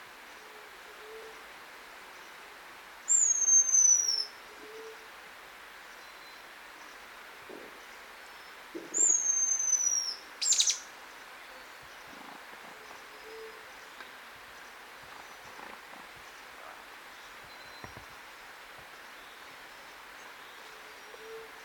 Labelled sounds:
Maroon-belted Chat-Tyrant (Ochthoeca thoracica)
- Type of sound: call, song, subsong
- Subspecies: thoracica
- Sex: female, male
- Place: Comarapa (near La Fortaleza), Manuel María Caballero, Departamento de Santa Cruz, Bolivia
- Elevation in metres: 2300
- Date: 2022-08-10 09:06